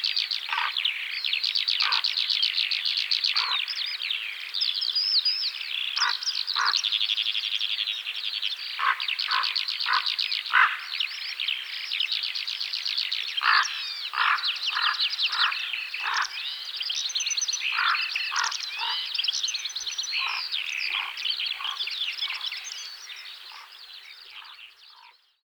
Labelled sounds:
Eurasian Skylark (Alauda arvensis)
- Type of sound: song